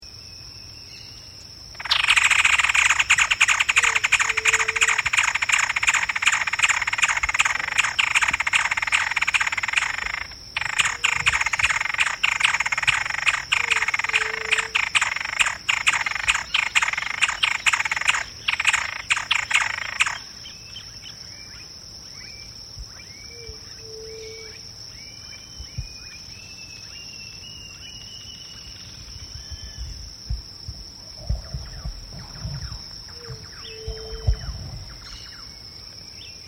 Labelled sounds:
Plain Softtail (Thripophaga fusciceps)
- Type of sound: call, duet, song
- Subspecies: fusciceps
- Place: Near Trinidad, along the road to Santa Cruz, Beni, Bolivia
- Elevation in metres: 125
- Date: 1999-07-01 19:55